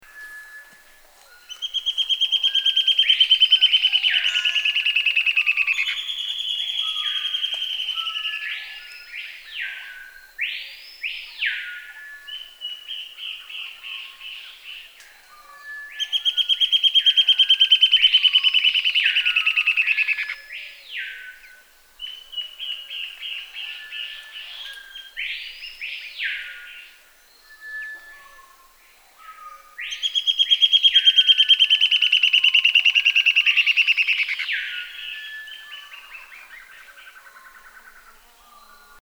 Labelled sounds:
White-browed Antbird (Myrmoborus leucophrys)
- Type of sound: canto
- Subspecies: leucophrys
- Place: Ramal Novo Horizonte, Brazil
- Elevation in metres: 85
- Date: 2018-07-11 07:30
- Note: Macho e fêmea adulto